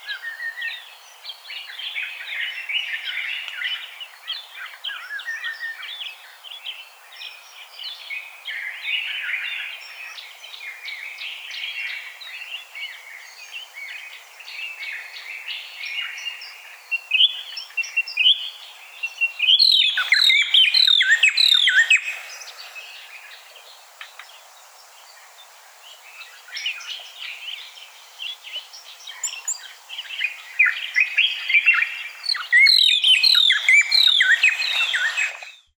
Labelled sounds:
White-browed Robin-Chat (Cossypha heuglini)
- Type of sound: song